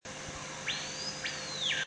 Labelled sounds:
Screaming Piha (Lipaugus vociferans)
- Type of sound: song
- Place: Mapane, Suriname
- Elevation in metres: 20
- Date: 1983-09-18